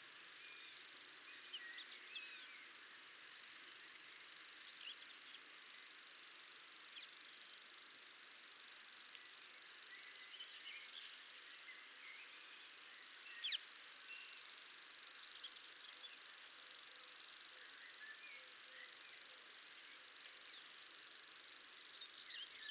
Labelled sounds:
Common Grasshopper Warbler (Locustella naevia)
- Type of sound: song